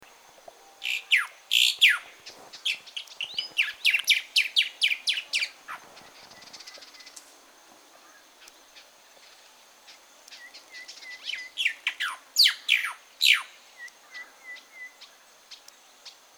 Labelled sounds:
White-browed Sparrow-Weaver (Plocepasser mahali)
- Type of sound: song
- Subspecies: pectoralis
- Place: Liwonde Safari Camp, Machinga, Southern Region, Malawi
- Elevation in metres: 480
- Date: 2015-12-05 13:11